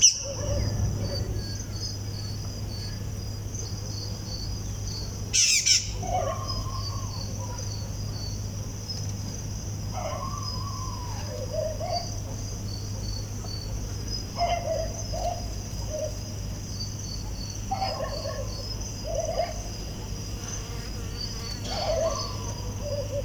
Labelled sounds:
Chestnut-bellied Starling (Lamprotornis pulcher)